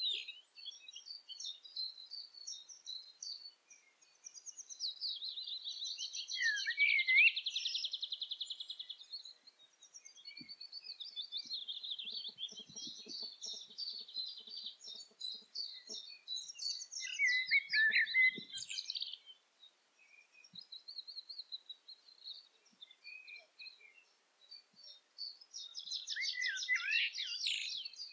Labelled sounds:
Common Blackbird (Turdus merula)
- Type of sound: song